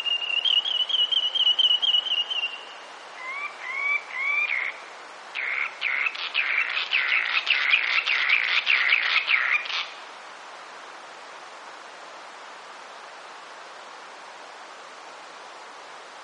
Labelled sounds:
Surfbird (Calidris virgata)
- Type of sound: song